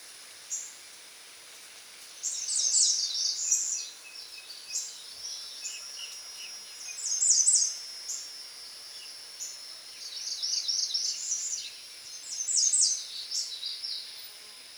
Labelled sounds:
American Redstart (Setophaga ruticilla)
- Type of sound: song